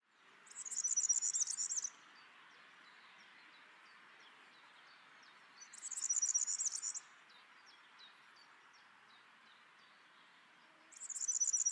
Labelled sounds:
European Serin (Serinus serinus)
- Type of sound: song
- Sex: male
- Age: adult
- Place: Głogów (near Ruszowice), głogowski, Województwo dolnośląskie, Poland
- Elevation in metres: 100
- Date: 2023-06-25 18:00
- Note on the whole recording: garden, city